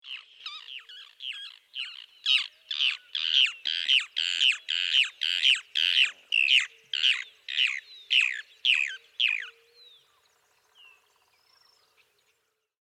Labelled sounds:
Brown Cacholote (Pseudoseisura lophotes)
- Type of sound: call
- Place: Taco Pozo, Chaco, Argentina
- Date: 2013-10-22 07:00